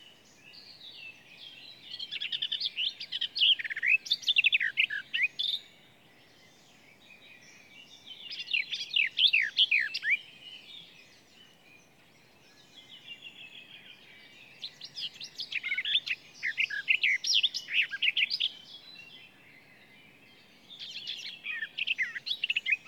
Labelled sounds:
Garden Warbler (Sylvia borin)
- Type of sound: song
- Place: Björnöbron, Västerås, Sweden
- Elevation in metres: 0
- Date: 2015-06-05 02:46
- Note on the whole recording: Song from a tree close to a field